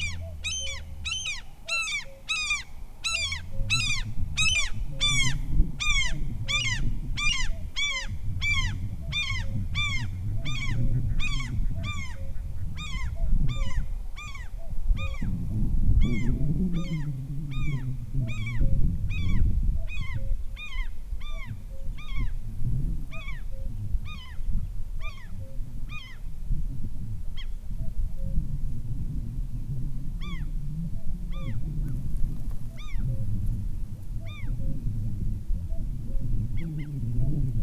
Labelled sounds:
Common Gull (Larus canus)
- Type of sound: flight call